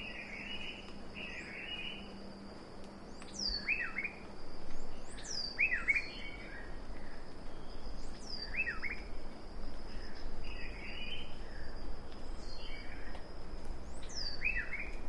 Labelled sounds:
Grey-breasted Wood Wren (Henicorhina leucophrys)
- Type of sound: song